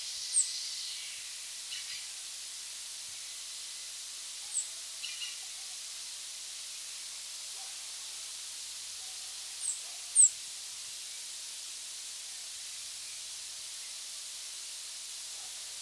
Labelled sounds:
Rock Bunting (Emberiza cia)
- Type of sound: alarm call